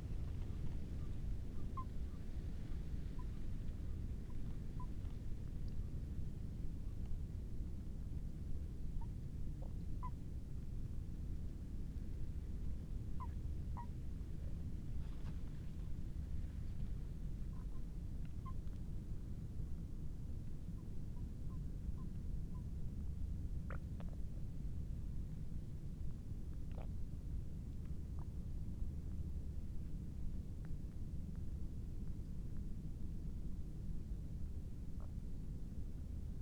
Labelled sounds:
Common Frog (Rana temporaria)
- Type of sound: advertisement call